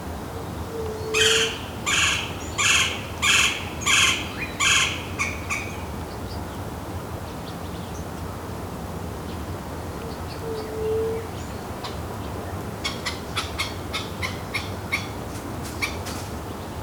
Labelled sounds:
Golden-fronted Woodpecker (Melanerpes aurifrons)
- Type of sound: call
- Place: Parque Estatal Cerro Punhuato, Mexico
- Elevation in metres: 2200
- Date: 2012-06-02 10:30
- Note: Subtropical dry shrubland